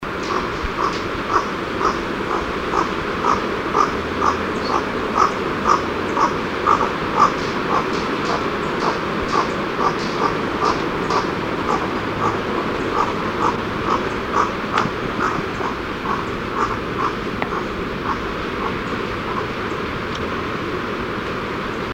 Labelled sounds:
Crimson-rumped Toucanet (Aulacorhynchus haematopygus)
- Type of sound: call
- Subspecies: sexnotatus
- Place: Imbabura: Hda La Florida, Ecuador
- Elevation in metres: 2000
- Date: 1992-04-06